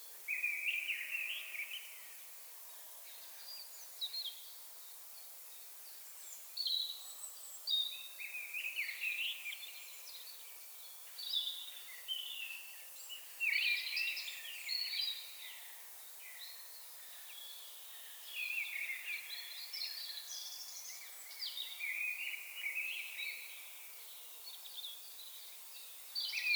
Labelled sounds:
Mistle Thrush (Turdus viscivorus)
- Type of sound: song